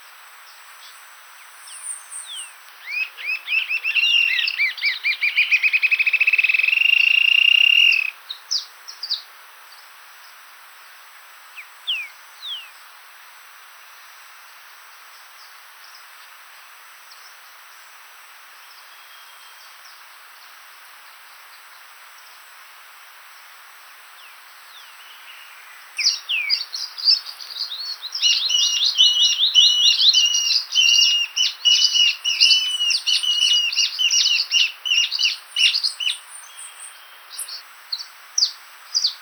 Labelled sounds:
Rufous-tailed Jacamar (Galbula ruficauda)
- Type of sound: song
- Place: Waka Hotel, Honda, Colombia
- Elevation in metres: 240
- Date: 2022-07-04 09:48